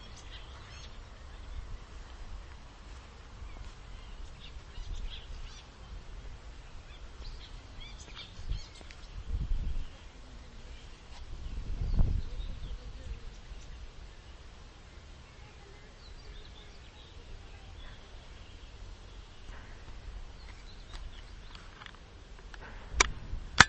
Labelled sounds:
Marsh Warbler (Acrocephalus palustris)
- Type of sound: song